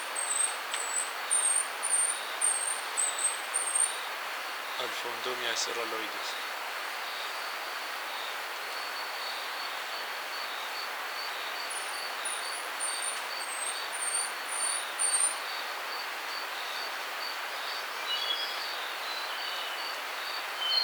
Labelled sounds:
Olive-striped Flycatcher (Mionectes olivaceus)
- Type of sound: song